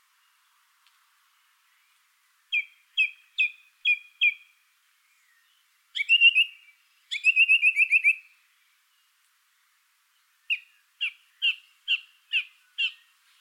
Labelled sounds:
Song Thrush (Turdus philomelos)
- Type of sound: song